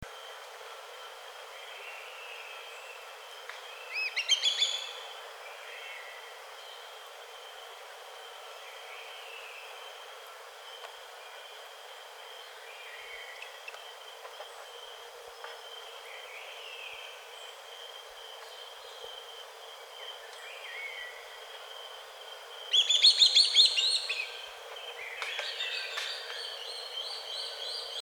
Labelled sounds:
Swallow-tailed Kite (Elanoides forficatus)
- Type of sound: flight call
- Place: Parauapebas, Para, Brazil
- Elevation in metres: 240
- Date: 2011-09-17 11:00